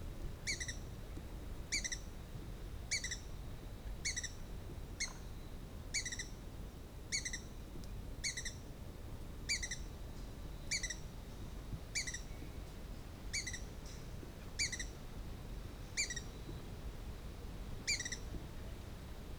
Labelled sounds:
Brazilian Ruby (Clytolaema rubricauda)
- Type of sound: song
- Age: adult
- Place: Iguaí, Bahia, Brazil
- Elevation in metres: 900
- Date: 2023-07-15 14:00